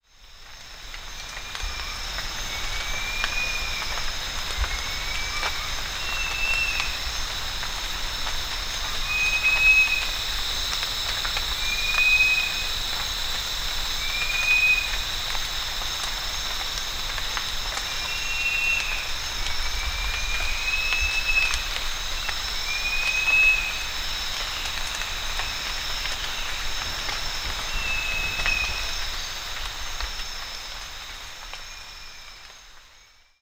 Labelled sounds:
Crested Partridge (Rollulus rouloul)
- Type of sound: song
- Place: Danum Valley, Sabah, Borneo, Malaysia
- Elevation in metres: 300